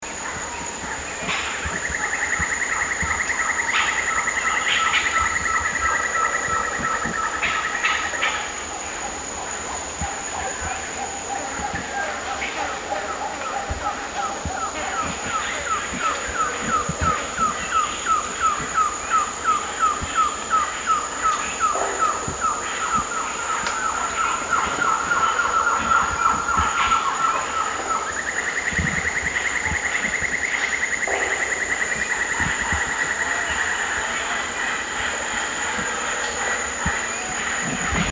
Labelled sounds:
White-necked Puffbird (Notharchus hyperrhynchus)
- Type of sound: song
- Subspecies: hyperrhynchus
- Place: Amajari, State of Roraima, Brazil
- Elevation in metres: 130
- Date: 2019-02-07 07:00